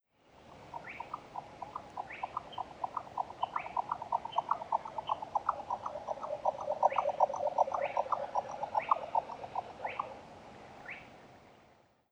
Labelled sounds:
Jack Snipe (Lymnocryptes minimus)
- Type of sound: song
- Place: Skärjavan, Rönnholm, Nordmaling Municipality, Västerbottens län, Sweden
- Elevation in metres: 10
- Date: 2021-05-12 22:00